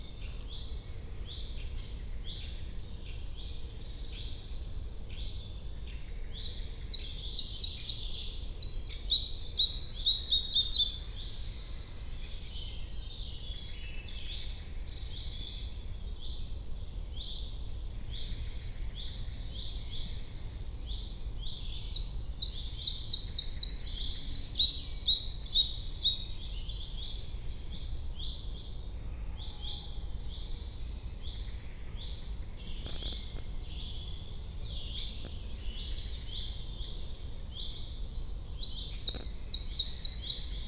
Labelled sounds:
Red-breasted Flycatcher (Ficedula parva)
- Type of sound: song
- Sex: male
- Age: adult
- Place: Viersen (near Brüggen), Düsseldorf, North Rhine-Westphalia, Germany
- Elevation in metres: 60
- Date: 2023-05-25 09:30